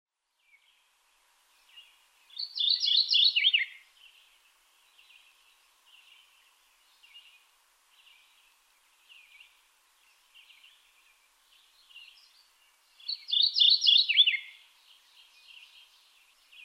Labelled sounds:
Mourning Warbler (Geothlypis philadelphia)
- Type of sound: song
- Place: Tadoussac, La Haute-Côte-Nord, Québec, Canada
- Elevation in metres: 70
- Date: 2015-06-20 04:55
- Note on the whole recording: Habitat: mature mixed forest, shrubland